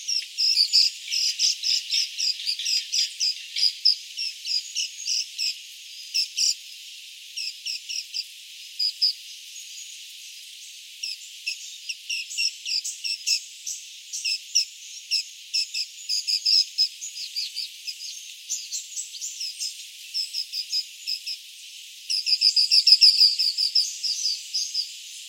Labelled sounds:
Seychelles White-eye (Zosterops modestus)
- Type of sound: call
- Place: Grand Anse Mahe, Seychelles
- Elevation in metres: 480
- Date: 2017-10-22 07:30